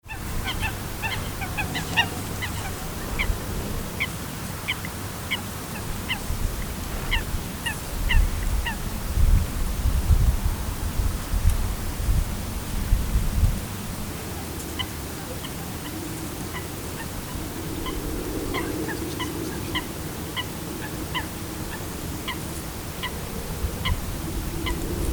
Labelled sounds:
Eurasian Coot (Fulica atra)
- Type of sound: call
- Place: Iernut, Orașul Iernut, Județul Mureș, Romania
- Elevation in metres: 280
- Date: 2016-03-06 13:00